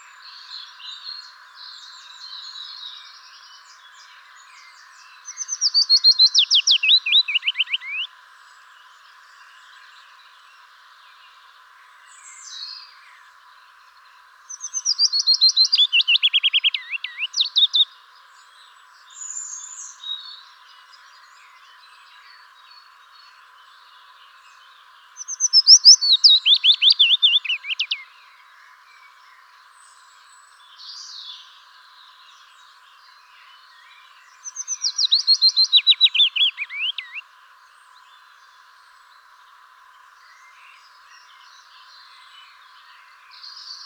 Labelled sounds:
Willow Warbler (Phylloscopus trochilus)
- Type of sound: song